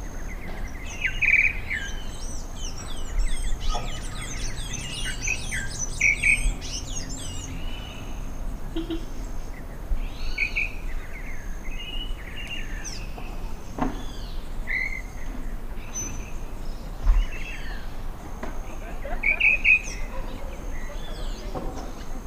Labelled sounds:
Tropical Mockingbird (Mimus gilvus)
- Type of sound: song